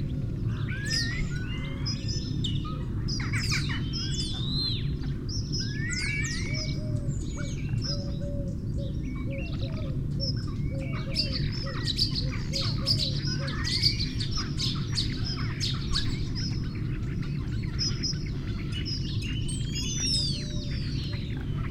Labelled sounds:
Common Starling (Sturnus vulgaris)